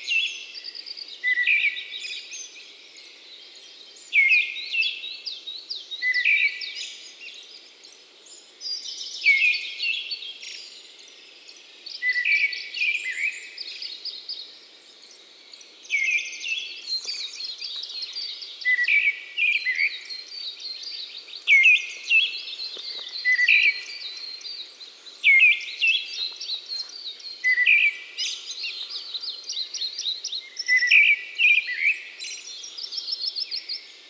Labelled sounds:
Eyebrowed Thrush (Turdus obscurus)
- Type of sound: song